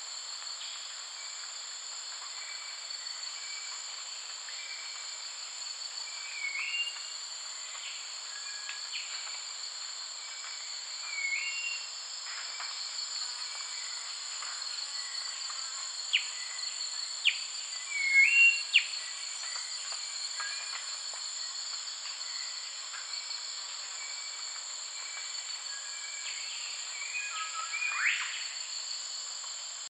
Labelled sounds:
Mangrove Whistler (Pachycephala cinerea)
- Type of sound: song